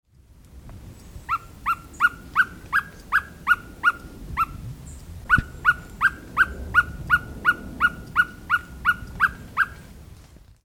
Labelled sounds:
Blackish Tapaculo (Scytalopus latrans)
- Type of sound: song
- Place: Parque Natural Chicaque, Cundinamarca, Colombia
- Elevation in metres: 2300
- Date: 2016-01-07 06:30